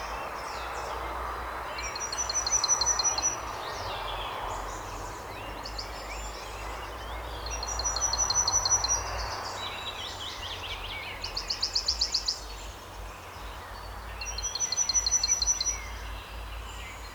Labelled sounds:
Yellowhammer (Emberiza citrinella)
- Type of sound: song